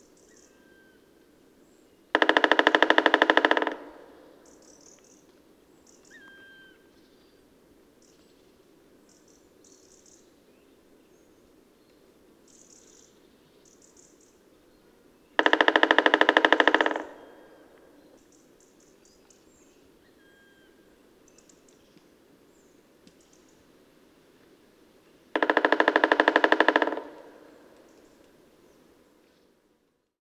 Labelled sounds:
Eurasian Three-toed Woodpecker (Picoides tridactylus)
- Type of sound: drumming